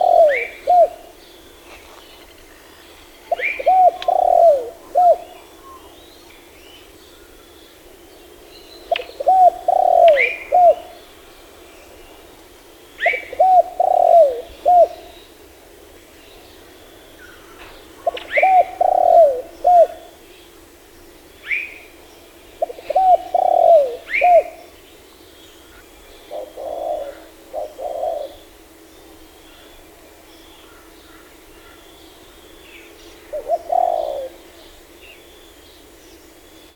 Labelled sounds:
Spotted Dove (Spilopelia chinensis)